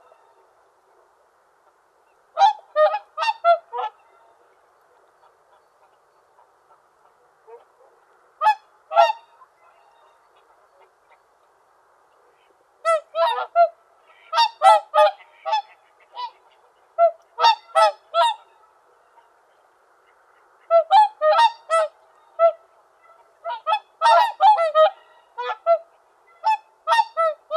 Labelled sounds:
Whooper Swan (Cygnus cygnus)
- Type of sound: call